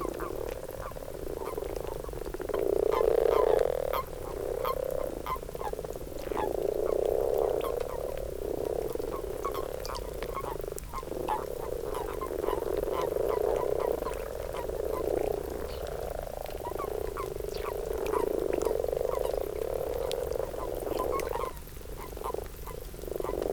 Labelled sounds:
Common Frog (Rana temporaria)
- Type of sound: advertisement call